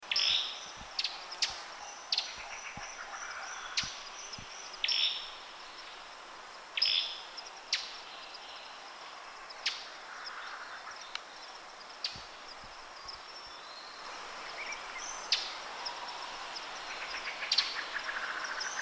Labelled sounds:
Evergreen Forest Warbler (Bradypterus lopezi)
- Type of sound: call, song
- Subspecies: granti
- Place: Zomba Plateau, Southern Region, Malawi
- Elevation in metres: 1500
- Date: 2015-12-09 07:45